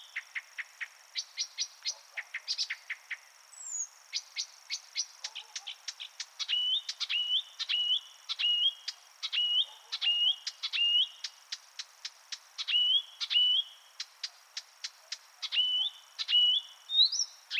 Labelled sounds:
Blyth's Reed Warbler (Acrocephalus dumetorum)
- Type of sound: song